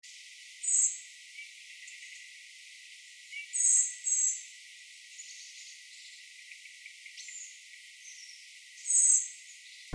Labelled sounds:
Common Blackbird (Turdus merula)
- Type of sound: call
- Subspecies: merula
- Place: Cheboksary, gorod Cheboksary, Республика Чувашская - Чувашия, Russian Federation
- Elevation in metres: 190
- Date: 2016-10-05 09:30